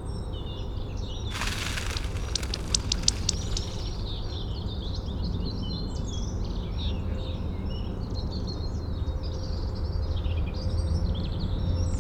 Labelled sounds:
Corn Bunting (Emberiza calandra)
- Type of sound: call